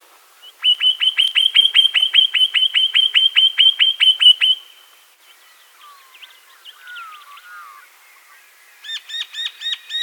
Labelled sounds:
Yellow-throated Miner (Manorina flavigula)
- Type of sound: alarm call
- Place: Euabalong, Cobar Shire Council, New South Wales, Australia
- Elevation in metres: 180
- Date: 2016-09-16 08:00
- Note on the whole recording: Alarm calls by nesting birds. Mulga woodland